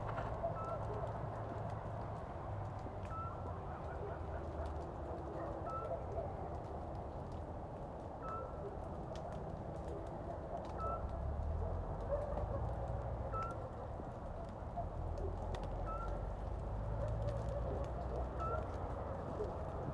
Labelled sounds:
Eurasian Scops Owl (Otus scops)
- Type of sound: song
- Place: Mykolaiv, Mykolaivs'kyi district, L'vivs'ka oblast, Ukraine
- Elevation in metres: 280
- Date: 2023-05-18 22:00